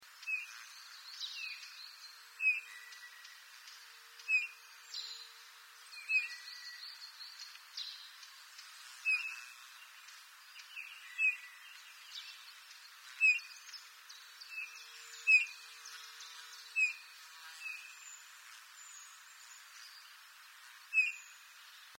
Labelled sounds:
Eurasian Bullfinch (Pyrrhula pyrrhula)
- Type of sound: call
- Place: Les Rousses, Jura, Franche-Comté, France
- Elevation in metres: 1300
- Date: 2013-08-06 07:14